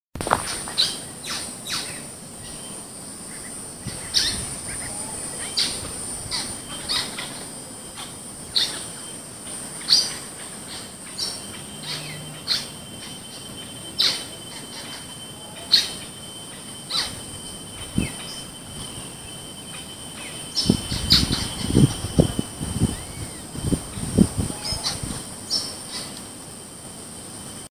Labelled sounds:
Black-headed Saltator (Saltator atriceps)
- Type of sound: call
- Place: Ecoparque El Espino Santa Tecla, La Libertad, El Salvador
- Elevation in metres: 1100
- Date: 2015-03-25 12:30